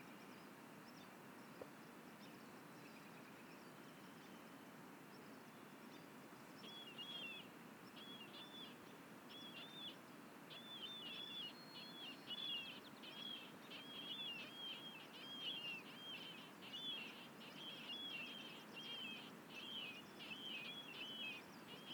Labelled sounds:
Marbled Murrelet (Brachyramphus marmoratus)